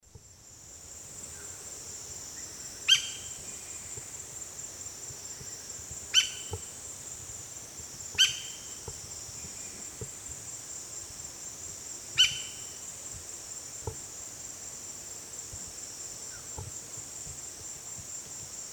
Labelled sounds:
Laced Woodpecker (Picus vittatus)
- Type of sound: call
- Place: Cát Tiên National Park, Tân Phú, Dong Nai, Vietnam
- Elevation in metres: 140
- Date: 2013-02-09 00:00